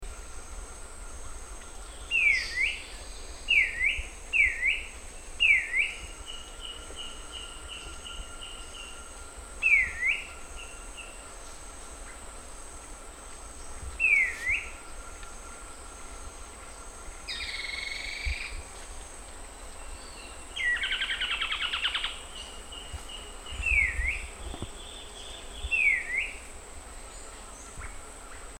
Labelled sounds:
Varzea Schiffornis (Schiffornis major)
- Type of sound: song
- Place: Ramal do Noca, Rio Branco, Acre, Brazil
- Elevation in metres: 200
- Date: 2018-08-08 08:00